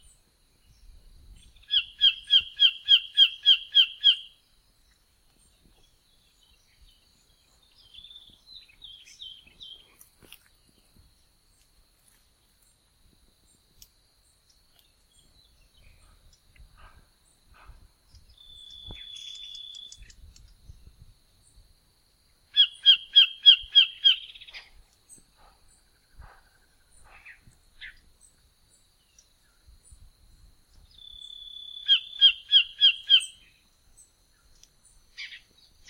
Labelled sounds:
Rwenzori Apalis (Oreolais ruwenzorii)
- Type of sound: call, song
- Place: Nyungwe NP, Rwanda
- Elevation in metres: 2400
- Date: 2014-09-02 10:00